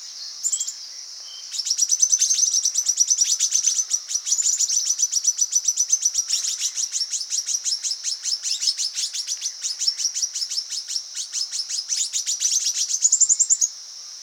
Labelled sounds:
Crimson Sunbird (Aethopyga siparaja)